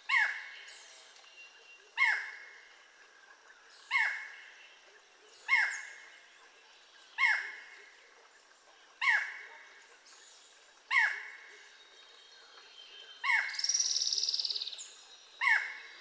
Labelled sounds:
Barred Forest Falcon (Micrastur ruficollis)
- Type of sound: song